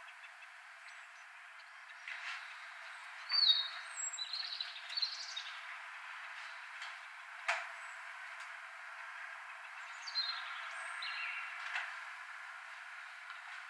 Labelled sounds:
European Robin (Erithacus rubecula)
- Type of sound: song